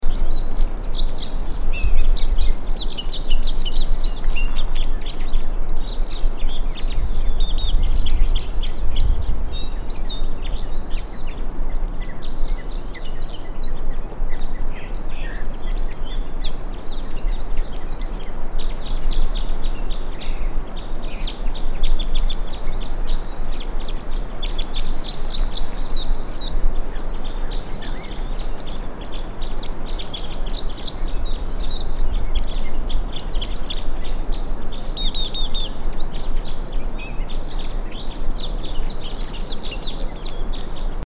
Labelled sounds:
Red Crossbill (Loxia curvirostra)
- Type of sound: call, song
- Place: Nietupa Kolonia, Gmina Krynki, Podlaskie Voivodeship, Poland
- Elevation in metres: 150
- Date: 2014-01-31 10:30